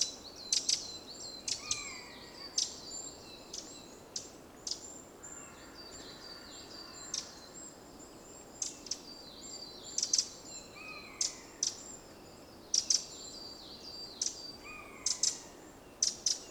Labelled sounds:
Eurasian Wren (Troglodytes troglodytes)
- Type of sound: call